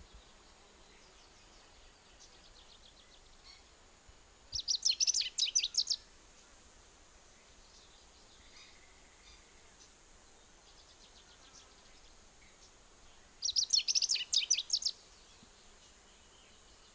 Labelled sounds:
Rufous-crowned Sparrow (Aimophila ruficeps)
- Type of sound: song